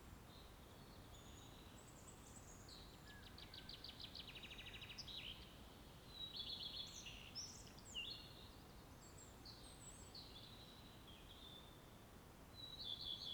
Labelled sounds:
Common Redstart (Phoenicurus phoenicurus)
- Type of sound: song